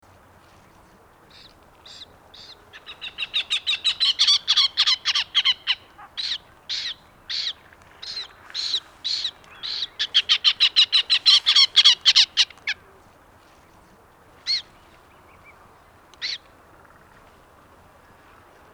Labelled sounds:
Saunders's Gull (Chroicocephalus saundersi)
- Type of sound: call
- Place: Yatsushiro Estuary, Kumamoto Prefecture, Japan
- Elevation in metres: 0
- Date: 2013-12-22 16:00
- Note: natural vocalization; calls and long calls from an adult bird in basic plumage, given from on the ground on a mudflat in the estuary near high tide. This bird was part of a loose group of more than 50 of this species that was moving around the estuary